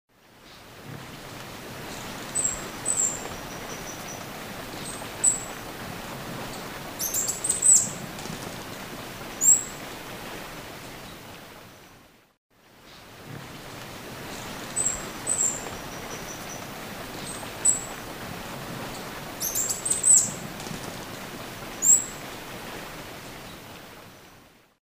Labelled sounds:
Brown Inca (Coeligena wilsoni)
- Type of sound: call
- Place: Esmeraldas: San Vicente Alto, Cordillera de Lachas, Cotacachi-Cayapas Ecological Reserve, Ecuador
- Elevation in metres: 1700